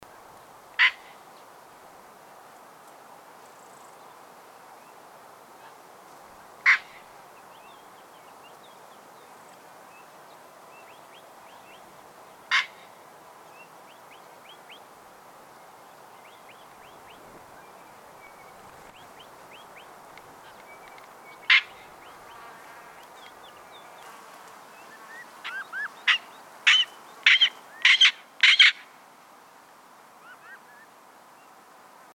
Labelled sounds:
Southern Black Korhaan (Afrotis afra)
- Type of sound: call, song
- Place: West Coast National Park, Western Cape, South Africa
- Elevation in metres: 3
- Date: 2019-10-19 16:33